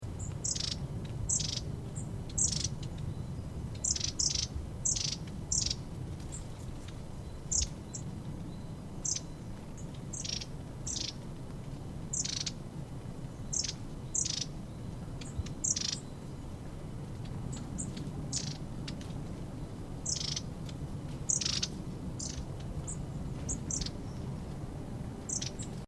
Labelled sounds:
Long-tailed Tit (Aegithalos caudatus)
- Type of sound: call
- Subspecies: europaeus
- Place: Spanderswoud, Netherlands
- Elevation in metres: 2
- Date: 2010-03-09 15:30
- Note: 4 individuals foraging in Holly